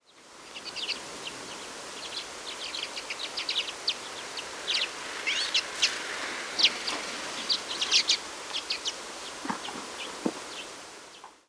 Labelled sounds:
Common Redpoll (Acanthis flammea)
- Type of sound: flight call, wingbeats
- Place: Sandvika, Lierne, Trøndelag, Norway
- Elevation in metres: 480
- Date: 2021-10-22 13:55